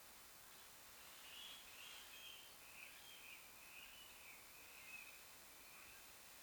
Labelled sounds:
Water Rail (Rallus aquaticus)
- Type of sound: call
- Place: Comines-Warneton, Ploegsteert, RNOP, Hainaut, Wallonie, Belgium
- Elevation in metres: 20
- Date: 2020-10-25 10:29
- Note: Ils devaient être au moins deux